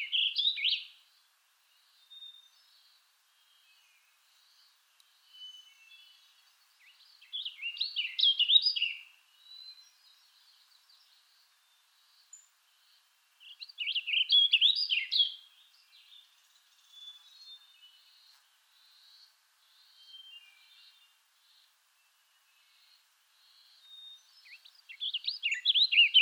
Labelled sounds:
Warbling Vireo (Vireo gilvus)
- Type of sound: song